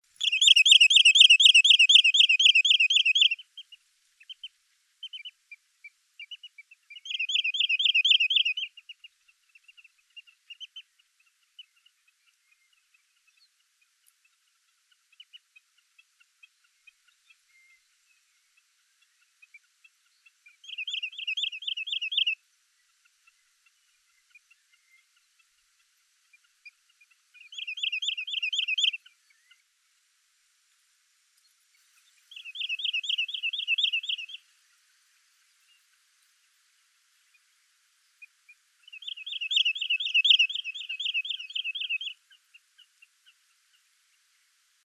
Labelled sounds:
Wood Sandpiper (Tringa glareola)
- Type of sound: call, flight call, song
- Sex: female, male
- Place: Klesiv, Sarnens'kyi district, Rivnens'ka oblast, Ukraine
- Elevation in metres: 150
- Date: 2015-05-04 19:00
- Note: Male in aerial display flight adoring the female